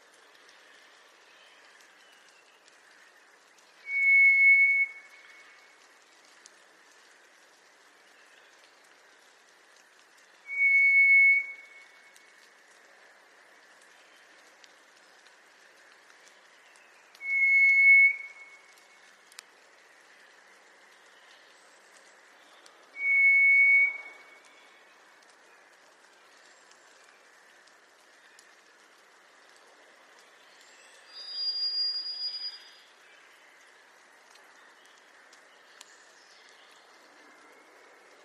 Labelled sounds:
White's Thrush (Zoothera aurea)
- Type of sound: song